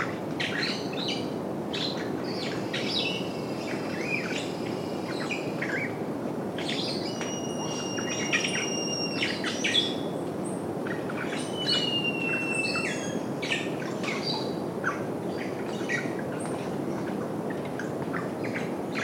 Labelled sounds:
Red-bellied Grackle (Hypopyrrhus pyrohypogaster)